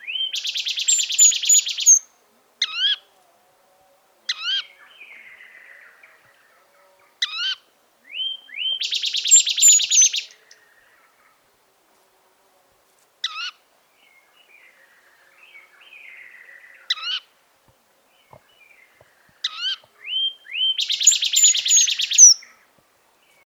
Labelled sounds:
Cinnamon Bracken Warbler (Bradypterus cinnamomeus)